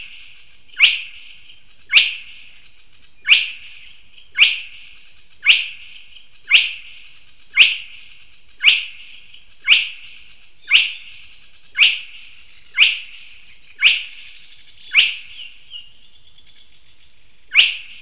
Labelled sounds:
Spotted Crake (Porzana porzana)
- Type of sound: song